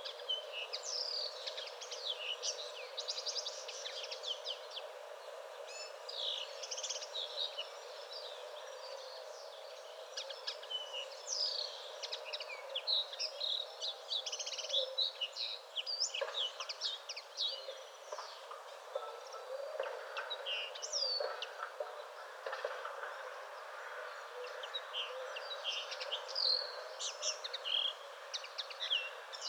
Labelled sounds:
Common Linnet (Linaria cannabina)
- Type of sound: song